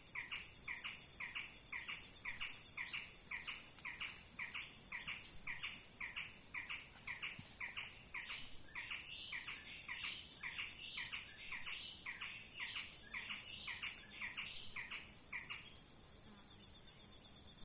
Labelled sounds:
Long-tailed Tapaculo (Scytalopus micropterus)
- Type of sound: song